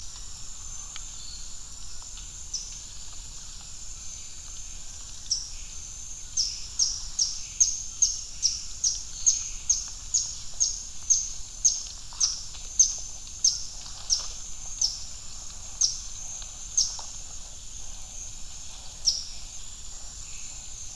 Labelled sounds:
Painted Tody-Flycatcher (Todirostrum pictum)